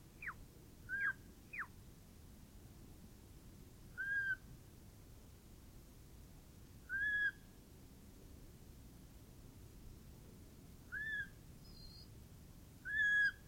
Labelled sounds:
Eurasian Pygmy Owl (Glaucidium passerinum)